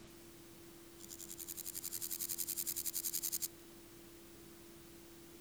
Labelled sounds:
Lesser Mottled Grasshopper (Stenobothrus stigmaticus)
- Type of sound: calling song
- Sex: male
- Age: adult
- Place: N.P.Veluwezoom, Beekhuizerhei, Netherlands
- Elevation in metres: 85
- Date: 1992-09-09
- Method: studio recording
- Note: op 0.37, iets langzaam, brom